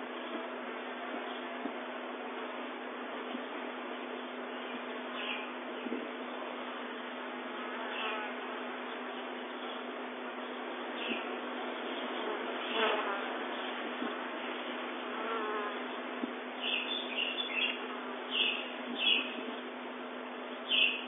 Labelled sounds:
Pink Pigeon (Nesoenas mayeri)
- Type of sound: song